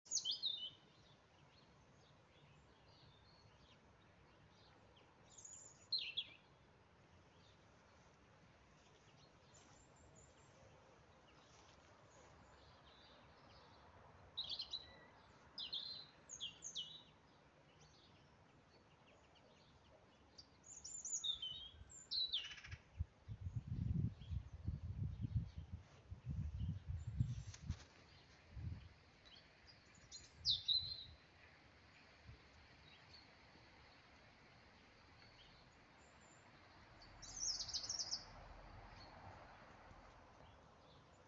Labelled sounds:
European Robin (Erithacus rubecula)
- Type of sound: song
- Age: adult
- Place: Arrondissement de Chartres (near Chartres), Eure-et-Loir, Centre-Val de Loire, France
- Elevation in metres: 150
- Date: 2021-05-28 17:13